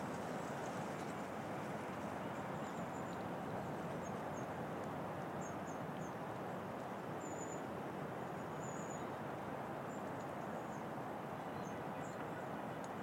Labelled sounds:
Long-tailed Tit (Aegithalos caudatus)
- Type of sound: call
- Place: Ballymoney, Wexford, County Wexford, Ireland
- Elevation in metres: 40
- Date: 2022-11-30 08:30